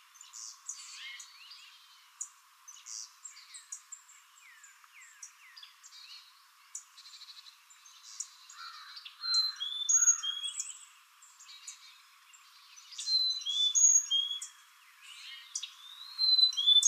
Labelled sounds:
Carolina Chickadee (Poecile carolinensis)